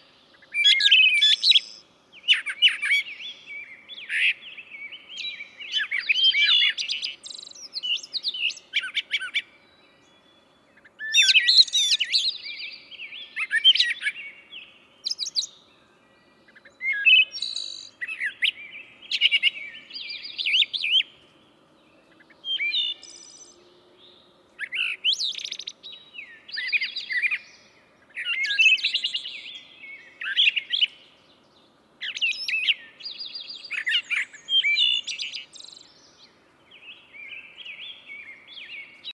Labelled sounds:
Brown Thrasher (Toxostoma rufum)